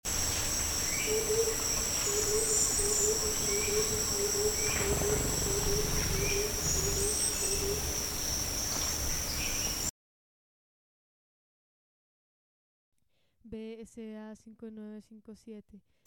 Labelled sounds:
Gilded Barbet (Capito auratus)
- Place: PNN Chiribiquete, cunaré- Amú, Colombia
- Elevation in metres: 350
- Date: 2001-01-02